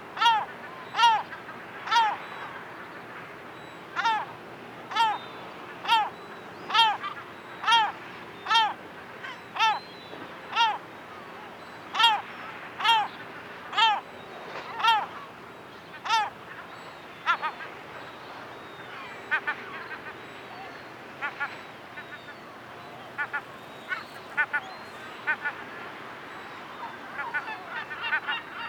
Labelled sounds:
Yellow-legged Gull (Larus michahellis)